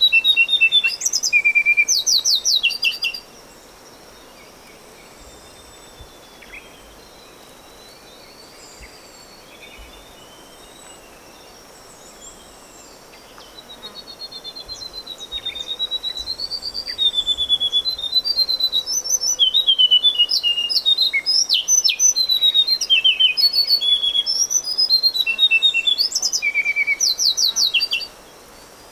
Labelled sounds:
White-browed Shortwing (Brachypteryx montana)
- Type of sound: song